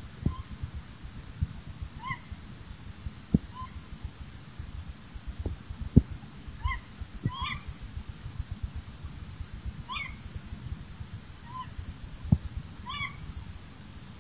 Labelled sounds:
Tawny Owl (Strix aluco)
- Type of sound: alarm call